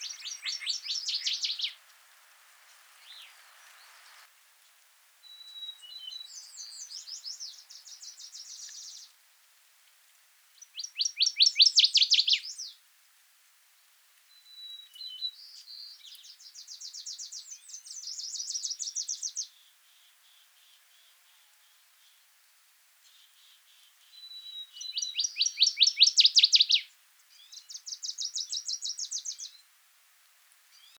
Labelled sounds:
Northern Waterthrush (Parkesia noveboracensis)
- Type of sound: song